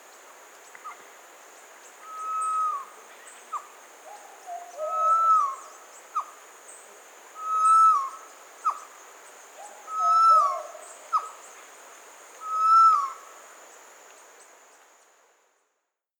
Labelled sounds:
Pavonine Quetzal (Pharomachrus pavoninus)
- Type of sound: song
- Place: Reserva Natural La Isla Escondida, Orito, Putumayo, Colombia
- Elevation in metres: 850
- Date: 2020-12-01 07:30